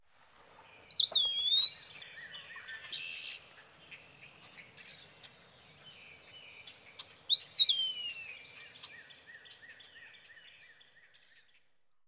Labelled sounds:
Eastern Wood Pewee (Contopus virens)
- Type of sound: song
- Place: Skidaway Island, Chatham County, GA USA, United States
- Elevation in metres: 0
- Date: 2019-06-01 07:00
- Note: This is the form we are most familiar with- the complete song if you will